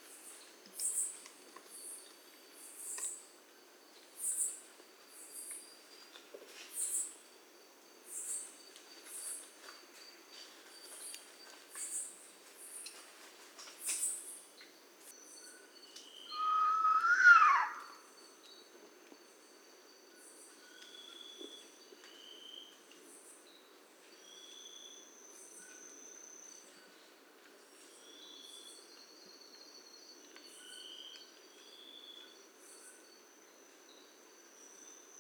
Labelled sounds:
Brown Wood Owl (Strix leptogrammica)
- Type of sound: call